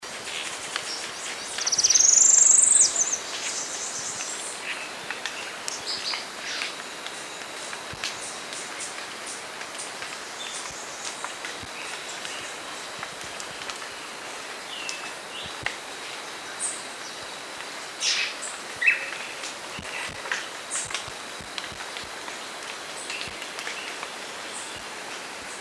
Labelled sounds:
Tropical Parula (Setophaga pitiayumi)
- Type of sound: song
- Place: Ubatuba, SP. Corcovado, Brazil
- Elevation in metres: 20
- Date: 1995-06-15 07:00